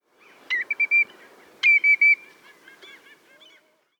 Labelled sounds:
Common Redshank (Tringa totanus)
- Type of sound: flight call
- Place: Skjelsviksjøen, Bindal Municipality, Nordland, Norway
- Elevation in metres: 0
- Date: 2021-06-03 19:00